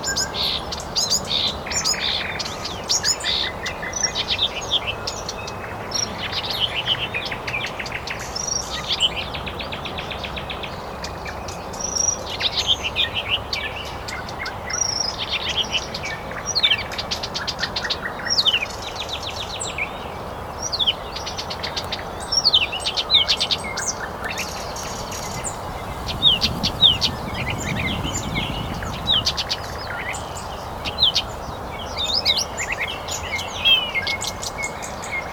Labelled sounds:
Blyth's Reed Warbler (Acrocephalus dumetorum)
- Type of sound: song